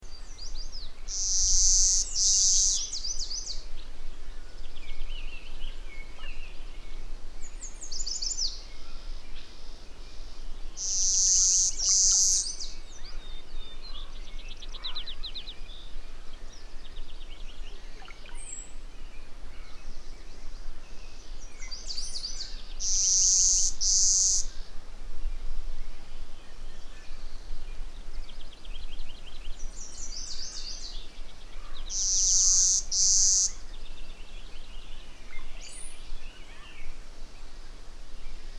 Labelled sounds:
Clay-colored Sparrow (Spizella pallida)
- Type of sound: song
- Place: 3 km south of Fishing Lake, SK, Canada
- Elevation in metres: 3
- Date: 2013-06-07 10:53